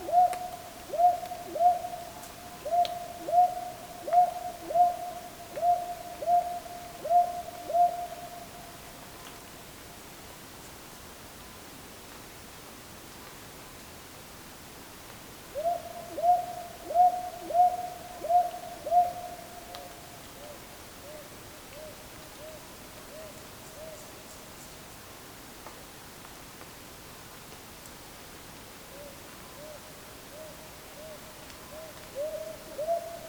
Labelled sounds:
Northern Boobook (Ninox japonica)
- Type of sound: song